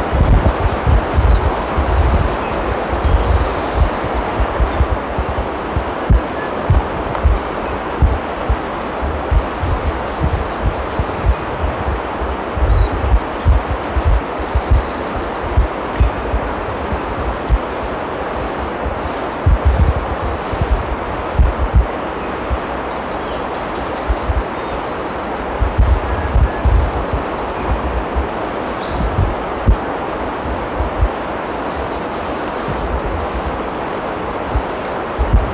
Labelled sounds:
Yellow-rumped Antwren (Euchrepomis sharpei)
- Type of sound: Song